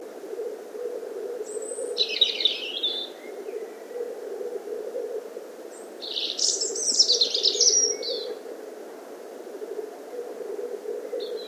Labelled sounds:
European Robin (Erithacus rubecula)
- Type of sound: song
- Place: Hansmyra, Straumsbukta, Norway
- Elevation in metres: 90
- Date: 2016-04-23 23:30